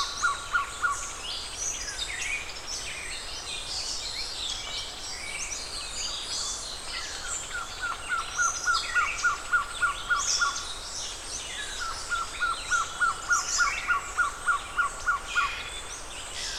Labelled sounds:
Gartered Trogon (Trogon caligatus)
- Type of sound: ID certainty 100%. (Archiv. tape 163 side A track 30 seq. A)